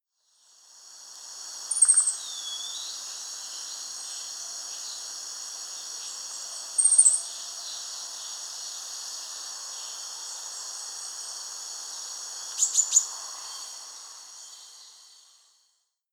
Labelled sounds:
Yellow-breasted Flowerpecker (Prionochilus maculatus)
- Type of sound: call
- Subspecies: septentrionalis
- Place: Telecom Road, Wang Mai village, Chumphon, Thailand
- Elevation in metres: 380
- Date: 2018-10-21 08:26
- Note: Most likely the same individual as XC439693